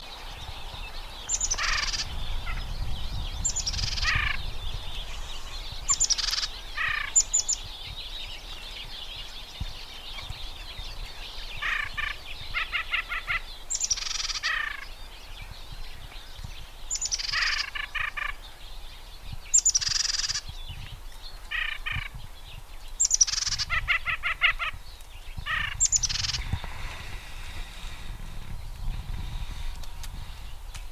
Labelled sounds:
White-breasted Nuthatch (Sitta carolinensis)